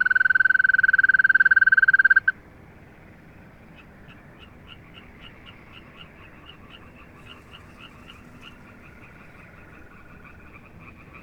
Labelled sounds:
Green Toad (Bufotes viridis)
- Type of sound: advertisement call